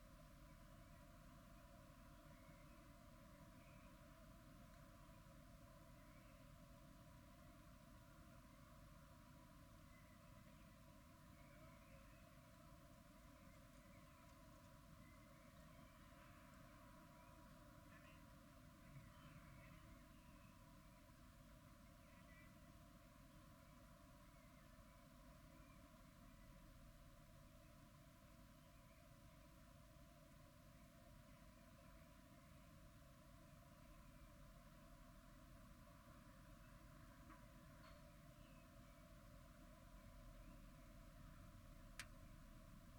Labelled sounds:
Common Blackbird (Turdus merula)